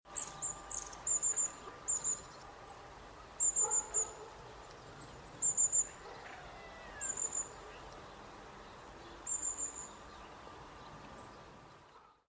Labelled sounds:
Long-tailed Tit (Aegithalos caudatus)
- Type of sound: call, flight call
- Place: Briteiros (Santo Estêvão), Guimarães, Braga, Portugal
- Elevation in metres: 130
- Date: 2020-01-26 14:21